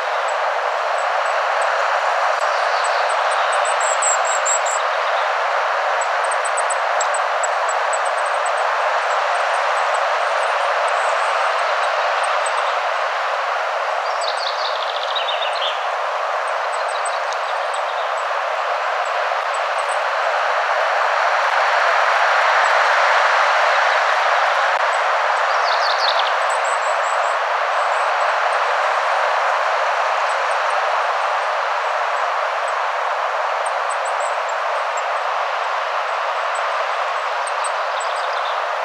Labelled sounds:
Goldcrest (Regulus regulus)
- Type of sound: call